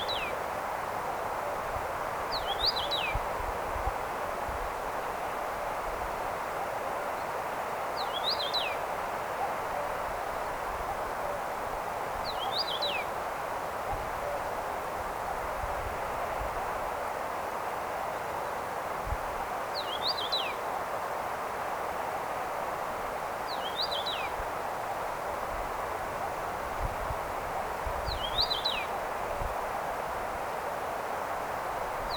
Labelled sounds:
Common Rosefinch (Carpodacus erythrinus)
- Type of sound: song